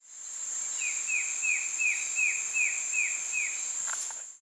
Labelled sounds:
Black-headed Antbird (Percnostola rufifrons)
- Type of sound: song
- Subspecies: rufifrons
- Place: Kabalebo, Kabalebo, Sipaliwini, Suriname
- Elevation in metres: 100
- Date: 2023-02-22 08:00